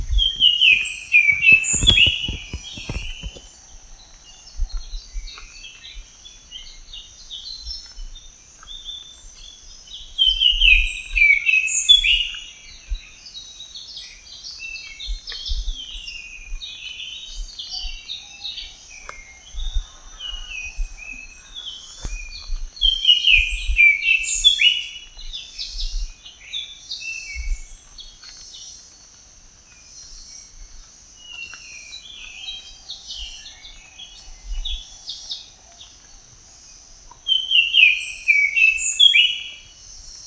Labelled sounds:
Orange Ground Thrush (Geokichla gurneyi)
- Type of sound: song
- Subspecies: disruptans
- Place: Seldomseen, Vumba, Zimbabwe
- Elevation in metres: 1600
- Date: 2016-12-04 18:15